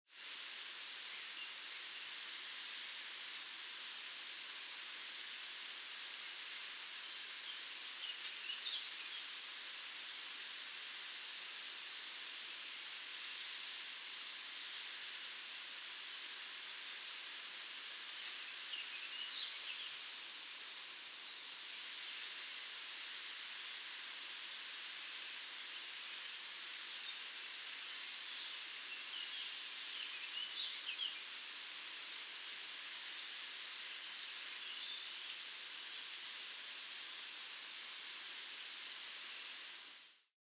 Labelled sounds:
Madeira Firecrest (Regulus madeirensis)
- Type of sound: call
- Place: Madeira, Madeira, Portugal
- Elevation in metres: 380
- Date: 2017-06-07 15:00
- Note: With song of a more distant bird